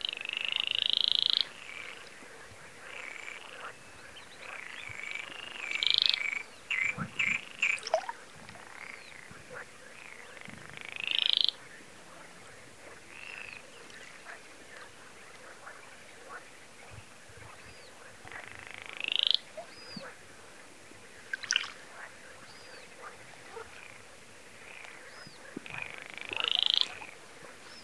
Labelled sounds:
Baillon's Crake (Zapornia pusilla)
- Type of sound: song